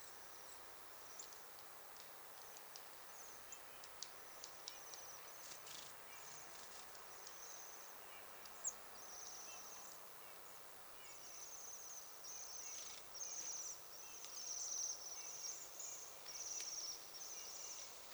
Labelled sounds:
Bohemian Waxwing (Bombycilla garrulus)
- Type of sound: call, flight call
- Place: Hov, Uppsala, Uppsala län, Sweden
- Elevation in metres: 30
- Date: 2019-11-02 11:37